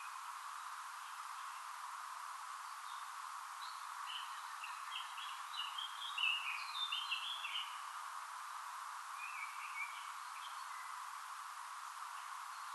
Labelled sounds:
Eurasian Blackcap (Sylvia atricapilla)
- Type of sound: song